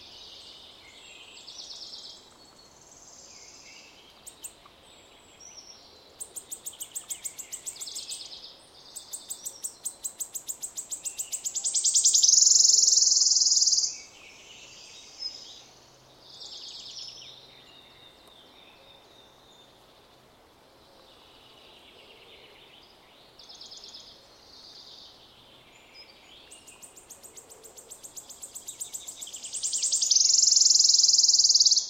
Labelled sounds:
Wood Warbler (Phylloscopus sibilatrix)
- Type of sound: song